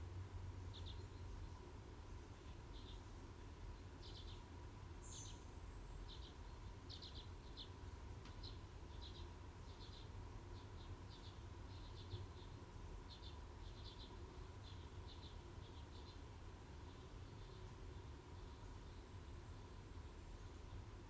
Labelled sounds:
Common Redpoll (Acanthis flammea)
- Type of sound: call
- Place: Edsgatan, Karlstad, Värmlands län, Sweden
- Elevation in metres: 60
- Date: 2020-10-05 05:30